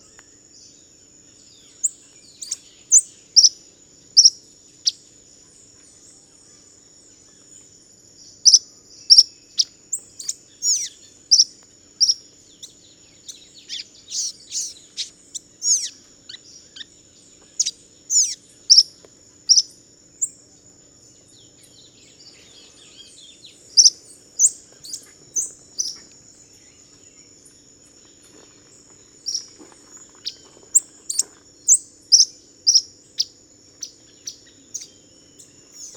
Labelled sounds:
Scaly-breasted Hummingbird (Phaeochroa cuvierii)
- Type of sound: song